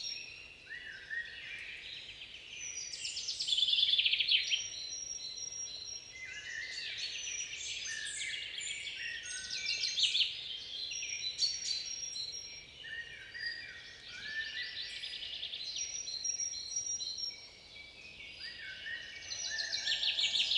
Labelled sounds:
Common Chaffinch (Fringilla coelebs)
- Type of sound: song